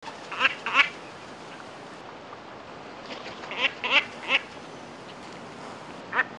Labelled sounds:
Puna Ibis (Plegadis ridgwayi)
- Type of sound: flight call
- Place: Huacarpay lake and wetlands - Cusco, Peru
- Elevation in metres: 3080
- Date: 2007-07-29 11:00
- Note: Call when fleeing